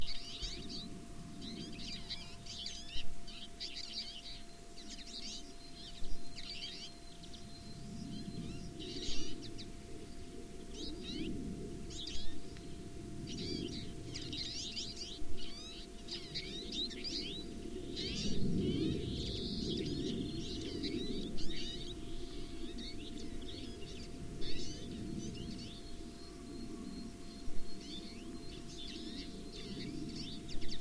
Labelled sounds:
Twite (Linaria flavirostris)
- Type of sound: song
- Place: Straumsbukta, Norway
- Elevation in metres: 15
- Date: 2009-04-15 12:00